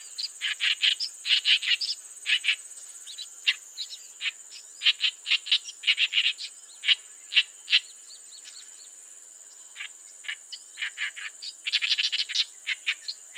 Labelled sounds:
Oriental Reed Warbler (Acrocephalus orientalis)
- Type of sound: subsong
- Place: Singapore Kranji Marshes, Singapore
- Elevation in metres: 0
- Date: 2024-02-25 09:30